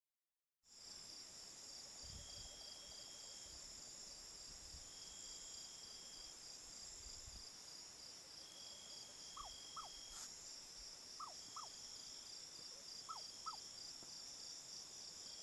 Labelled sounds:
Nubian Nightjar (Caprimulgus nubicus)
- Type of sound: song
- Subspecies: tamaricis
- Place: Tamar (near Ein Tamar), Southern District, Israel
- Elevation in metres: -370
- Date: 2012-06-02 23:00
- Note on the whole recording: Male in courtship song. Recorded from about 2m when bird was on the ground, using Galaxy SII phone